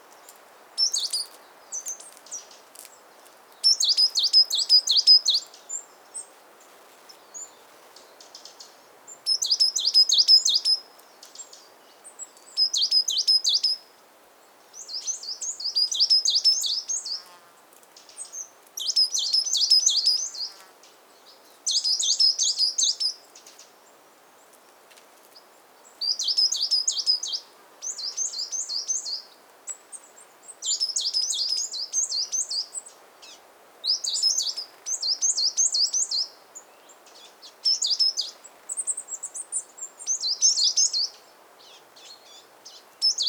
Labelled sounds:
Coal Tit (Periparus ater)